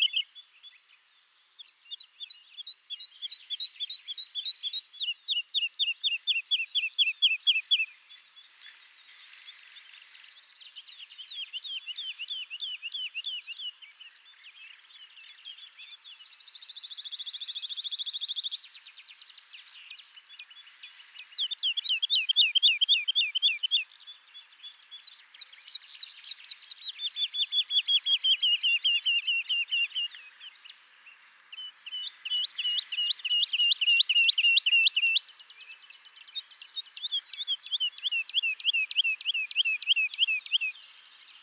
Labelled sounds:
Woodlark (Lullula arborea)
- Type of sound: song